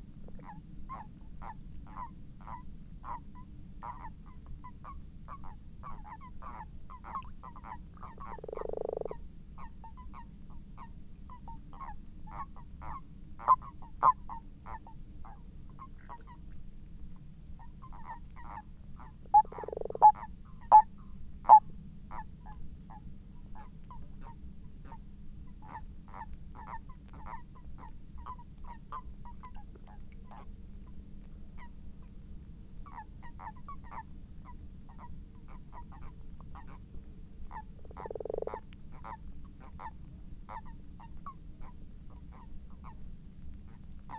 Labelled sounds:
Common Toad (Bufo bufo)
- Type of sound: advertisement call